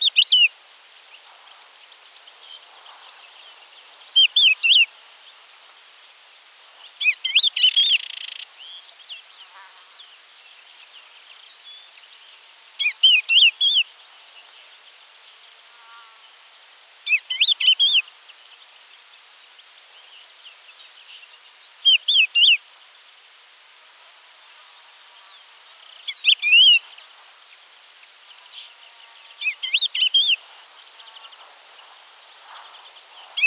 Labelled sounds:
Thekla's Lark (Galerida theklae)